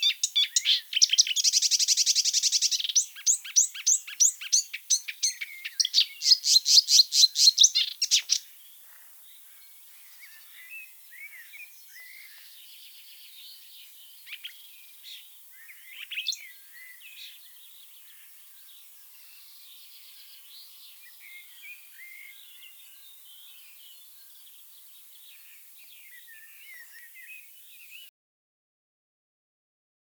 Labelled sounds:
Marsh Warbler (Acrocephalus palustris)
- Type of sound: song